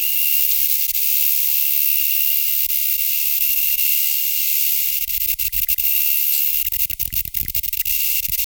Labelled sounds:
Large Conehead (Ruspolia nitidula)
- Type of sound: calling song
- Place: Thessaloniki, Stavros west of Asprovalta, Greece
- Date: 1979-08-14 00:30